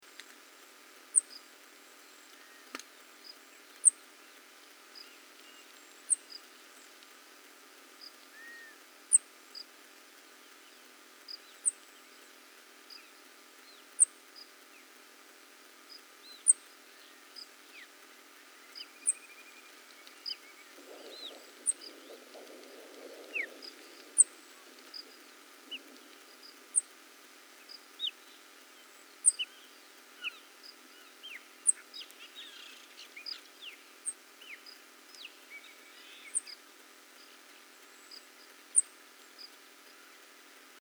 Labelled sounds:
Black-masked Finch (Coryphaspiza melanotis)
- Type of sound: call
- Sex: male
- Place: Aiuruoca, Minas Gerais, Brazil
- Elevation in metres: 1100
- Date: 2013-09-25 09:15